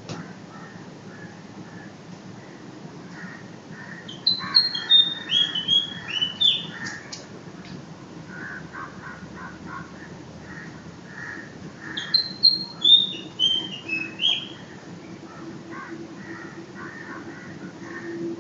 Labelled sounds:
White-spotted Fantail (Rhipidura albogularis)
- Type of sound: song